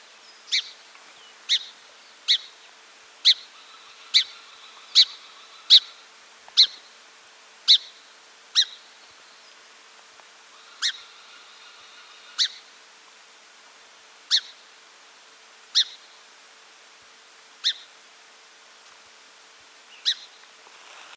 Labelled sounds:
Song Sparrow (Melospiza melodia)
- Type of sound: call